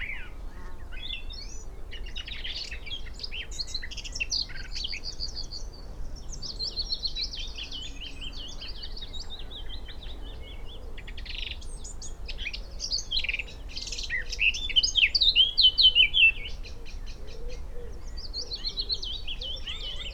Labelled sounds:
Eurasian Blackcap (Sylvia atricapilla)
- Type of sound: song